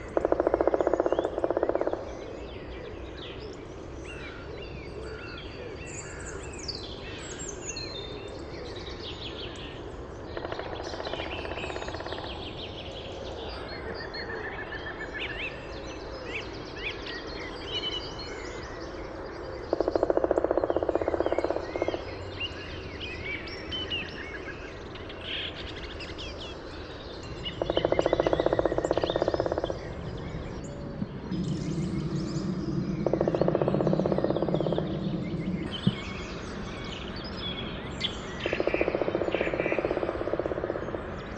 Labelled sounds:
Black Woodpecker (Dryocopus martius)
- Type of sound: drumming
- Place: Raizeux, Yvelines, Île-de-France, France
- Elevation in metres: 130
- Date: 2020-02-21 08:00